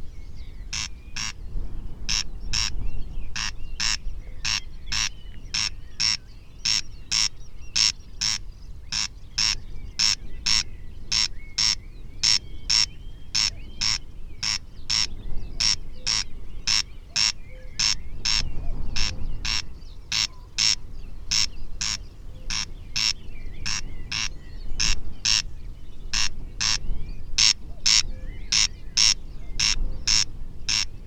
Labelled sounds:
Corn Crake (Crex crex)
- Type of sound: song